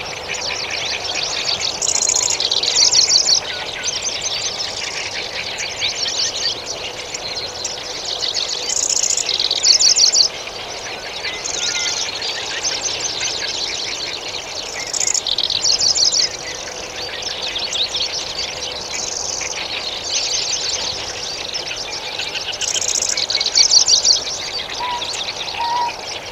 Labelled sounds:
Pallas's Grasshopper Warbler (Helopsaltes certhiola)